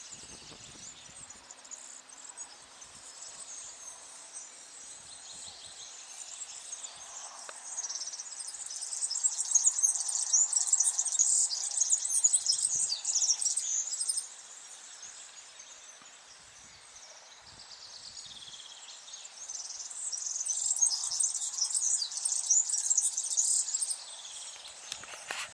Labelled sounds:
European Serin (Serinus serinus)
- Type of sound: song